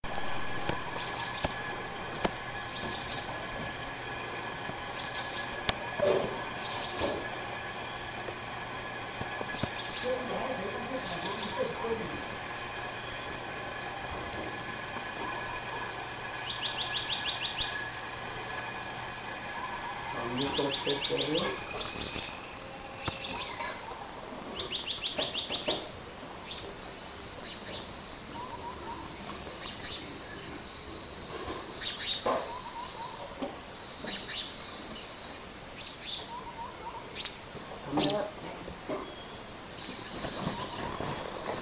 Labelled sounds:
Black-naped Monarch (Hypothymis azurea)
- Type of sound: alarm call, call
- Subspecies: oberholseri
- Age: adult
- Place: Taiwu Township, Pingtung County, Taiwan Province, Taiwan
- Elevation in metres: 1200
- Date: 2020-02-08 16:30
- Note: Firefly Lodge at Gonghua Kwantein Reserve, unable to locate on Google